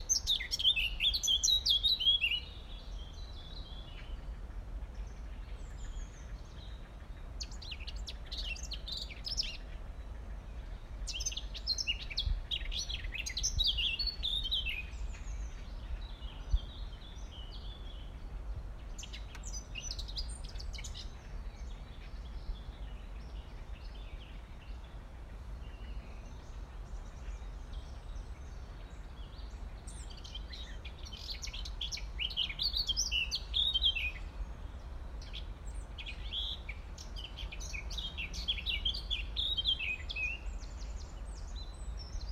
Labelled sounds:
Eurasian Blackcap (Sylvia atricapilla)
- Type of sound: song
- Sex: male
- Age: adult
- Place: Oldington, Kidderminster, Worcestershire, England, United Kingdom
- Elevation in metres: 40
- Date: 2021-04-22 09:00
- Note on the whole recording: Two males singing across a canal. Recorded on iphone